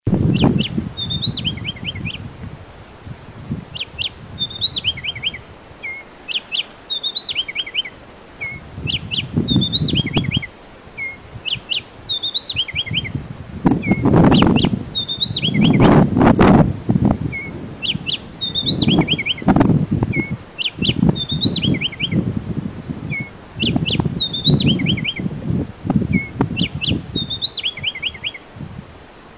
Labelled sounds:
Western Fieldwren (Calamanthus montanellus)
- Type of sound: song
- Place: Cape Arid, Shire of Esperance, Western Australia, Australia
- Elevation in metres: 120
- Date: 2014-09-04 09:00